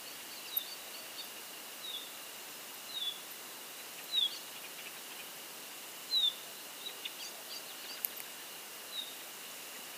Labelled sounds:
Blue Rock Thrush (Monticola solitarius)
- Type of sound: call
- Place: Escalhão, Figueira de Castelo Rodrigo, Guarda, Portugal
- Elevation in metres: 400
- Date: 2020-09-22 21:00